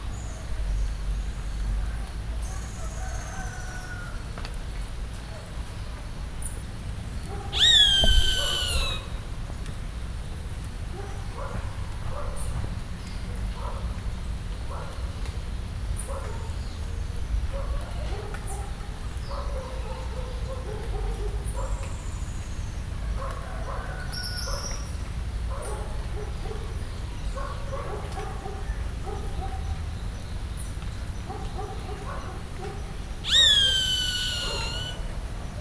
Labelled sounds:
Roadside Hawk (Rupornis magnirostris)
- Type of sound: song